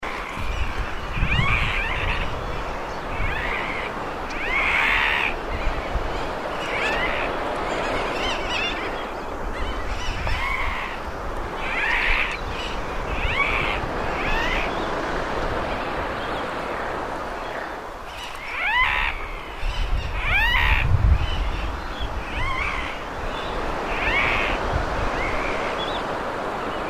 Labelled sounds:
Blue Noddy (Anous ceruleus)
- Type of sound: call
- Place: Nihoa Island, Hawaii, United States
- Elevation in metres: 90
- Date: 2006-09-13 17:00
- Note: Adult flying along cliffs, other individuals nearby. Recording not modified in any way